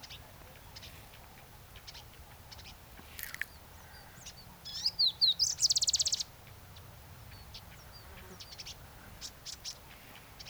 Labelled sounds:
White-bellied Sunbird (Cinnyris talatala)
- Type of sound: call